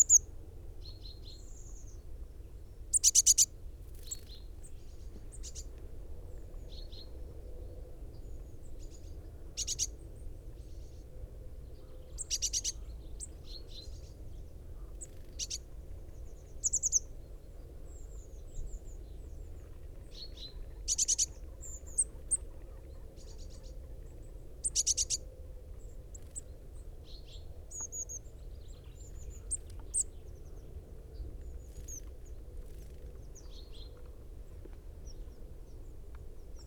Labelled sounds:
Eurasian Blue Tit (Cyanistes caeruleus)
- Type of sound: call